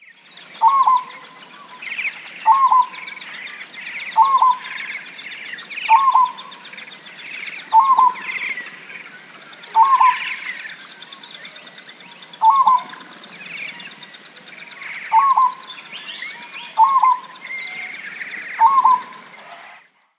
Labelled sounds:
Peaceful Dove (Geopelia placida)
- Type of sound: song
- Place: Tibooburra, Unincorporated Far West, New South Wales, Australia
- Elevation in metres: 170
- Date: 2016-09-06 08:00